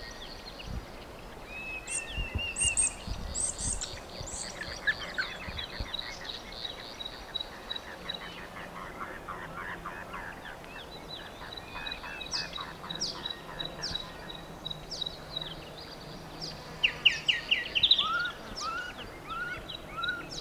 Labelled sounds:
Common Scimitarbill (Rhinopomastus cyanomelas)
- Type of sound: call